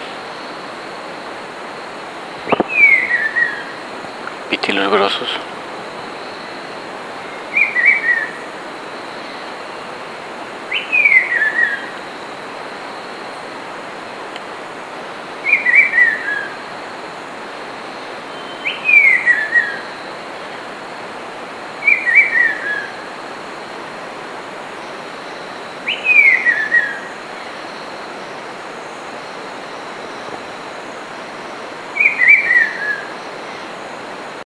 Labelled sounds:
Slate-colored Grosbeak (Saltator grossus)
- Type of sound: song